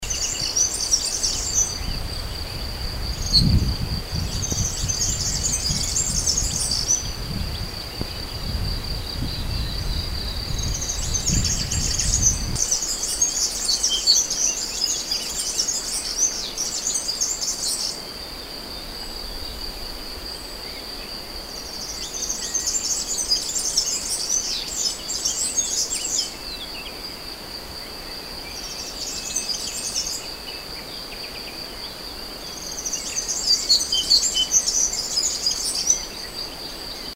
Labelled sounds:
European Serin (Serinus serinus)
- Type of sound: song
- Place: Chateau de Camon, Camon, France
- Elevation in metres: 300
- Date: 2011-05-10
- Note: Singing from a cedar next to the cemetary